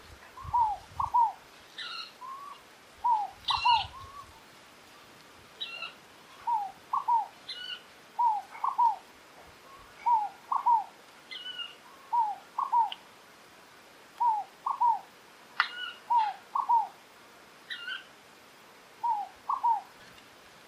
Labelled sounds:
Scaled Dove (Columbina squammata)
- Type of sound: song
- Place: Santa Rita do Novo Destino, Goiás, Chácara Jayrson, Brazil
- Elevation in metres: 500
- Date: 2022-07-30 13:15